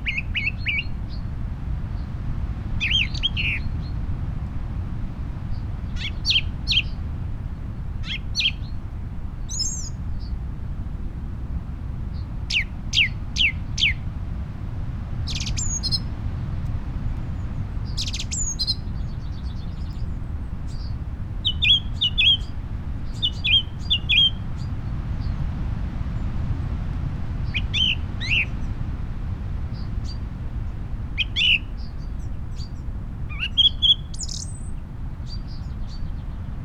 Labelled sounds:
Song Thrush (Turdus philomelos)
- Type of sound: song